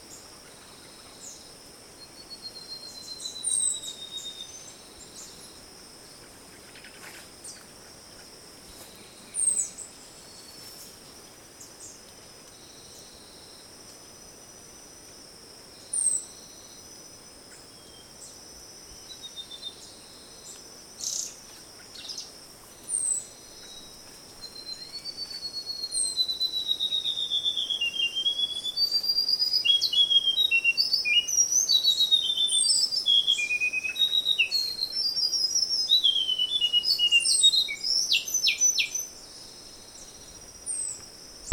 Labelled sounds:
White-browed Shortwing (Brachypteryx montana)
- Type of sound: song